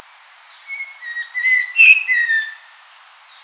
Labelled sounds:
Red-crowned Ant Tanager (Habia rubica)
- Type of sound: song
- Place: Madre de Dios, CICRA-Los Amigos Research Station, Peru
- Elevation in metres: 280
- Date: 2016-07-25 16:00